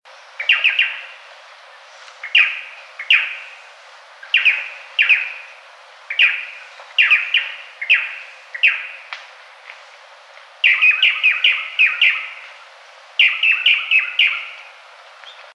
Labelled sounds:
Blue Manakin (Chiroxiphia caudata)
- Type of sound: song
- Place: Reserva Biológica Augusto Ruschi, Santa Teresa, Espirito Santo, Brazil
- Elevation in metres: 800
- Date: 2004-09-08 00:00